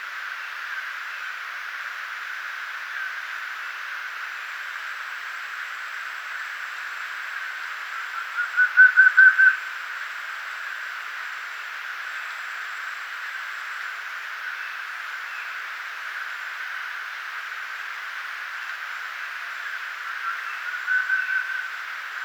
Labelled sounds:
Thicket Antpitta (Hylopezus dives)
- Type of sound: song